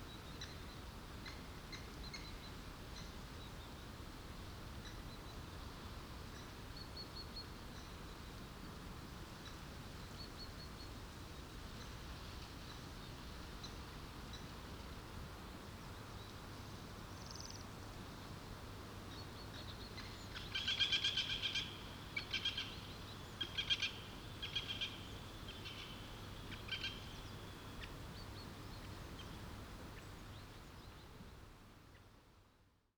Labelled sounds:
Grey-headed Woodpecker (Picus canus)
- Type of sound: call